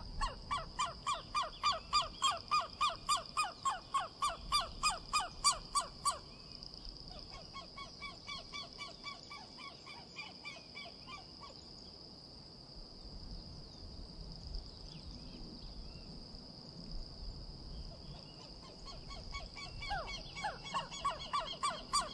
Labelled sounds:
Southern Lapwing (Vanellus chilensis)